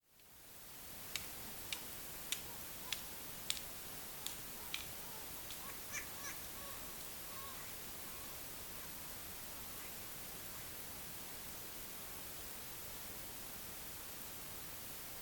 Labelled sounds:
Long-eared Owl (Asio otus)
- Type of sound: duet, song
- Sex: female, male
- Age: adult
- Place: Great Britain (near Little Haywood), Staffordshire, England, United Kingdom
- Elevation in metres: 70
- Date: 2021-11-02 03:57
- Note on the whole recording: Recorded on unattended audiomoth Wingclap and female responding